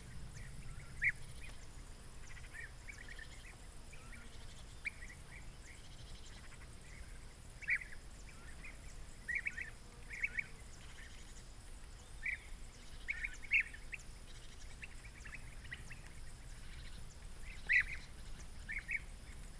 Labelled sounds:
European Bee-eater (Merops apiaster)